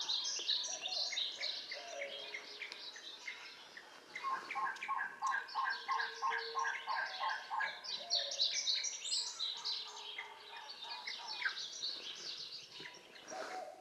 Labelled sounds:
Varied Bunting (Passerina versicolor)
- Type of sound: song